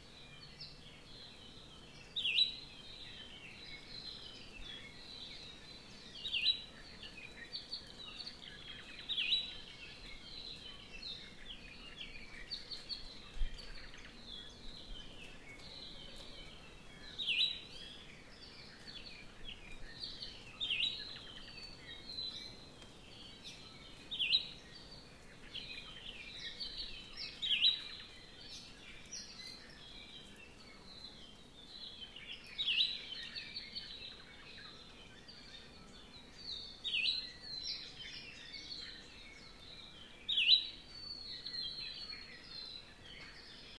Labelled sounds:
Akiapolaau (Hemignathus wilsoni)
- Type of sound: call